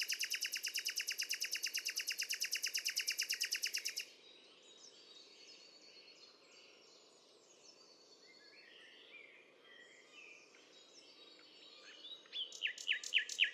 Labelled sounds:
Common Nightingale (Luscinia megarhynchos)
- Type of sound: song